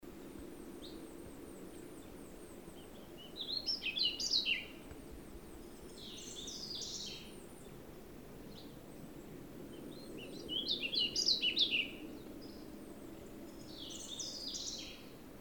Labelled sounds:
American Dusky Flycatcher (Empidonax oberholseri)
- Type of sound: call
- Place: Observatorio area, Sierra San Pedro Martir, Baja California, Mexico
- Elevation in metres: 2400
- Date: 2001-06-15
- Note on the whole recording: recording dominated by Warbling Vireo, but I have so little from this species from here (low population breeder)